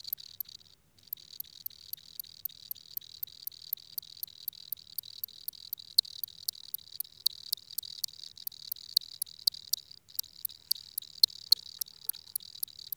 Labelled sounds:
Field Cricket (Gryllus campestris)
- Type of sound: courtship song